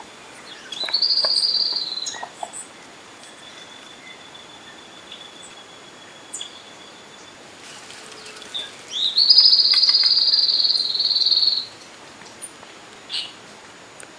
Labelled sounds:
Grey Elaenia (Myiopagis caniceps)
- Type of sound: song
- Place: Taquaral de Goiás, Taquaral de Goiás, Goiás, Brazil
- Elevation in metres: 750
- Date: 2022-06-26 7:36